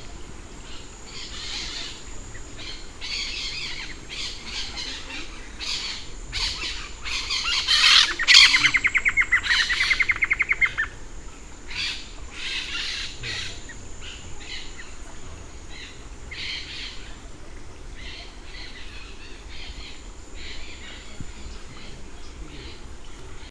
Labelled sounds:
Peach-fronted Parakeet (Eupsittula aurea)
- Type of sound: flight call